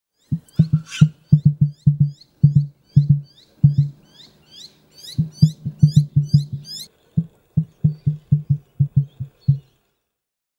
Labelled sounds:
Emu (Dromaius novaehollandiae)
- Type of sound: call, drumming
- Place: Helensburgh, NSW, Australia
- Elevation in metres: 300
- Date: 2013-05-08 11:00
- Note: Low frequency drumming call